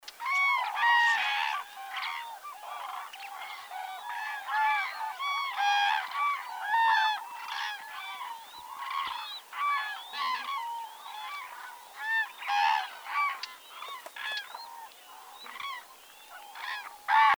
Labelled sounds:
Common Crane (Grus grus)
- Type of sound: call
- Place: Anjar, Kutch, Gujarat, India
- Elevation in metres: 40
- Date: 2015-01-21 16:57